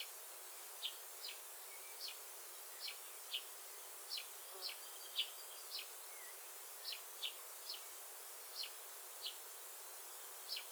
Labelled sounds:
Eurasian Tree Sparrow (Passer montanus)